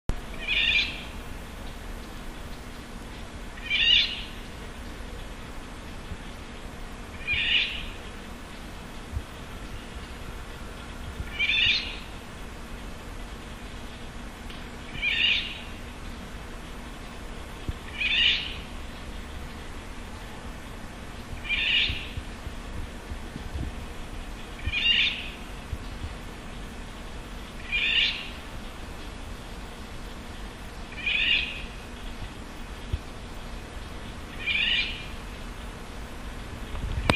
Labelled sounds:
Eurasian Golden Oriole (Oriolus oriolus)
- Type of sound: call
- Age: juvenile
- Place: Bassens, Savoie, Rhône-Alpes, France
- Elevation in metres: 300
- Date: 2014-07-12 20:00